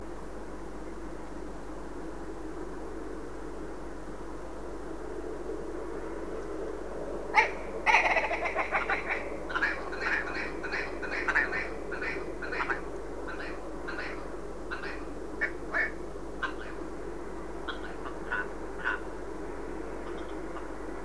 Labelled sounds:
Willow Ptarmigan (Lagopus lagopus)
- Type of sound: song
- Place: Straumsbukta SNI, Norway
- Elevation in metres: 25
- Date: 2012-03-19 04:20
- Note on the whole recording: Telinga stereo, Zoom H4n, on tripod